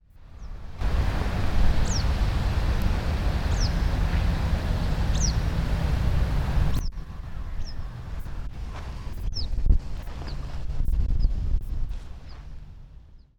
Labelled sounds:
Western Yellow Wagtail (Motacilla flava)
- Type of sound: flight call
- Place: Nansen Hill (near Ventnor), Isle of Wight, England, United Kingdom
- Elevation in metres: 220
- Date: 2023-08-28 07:40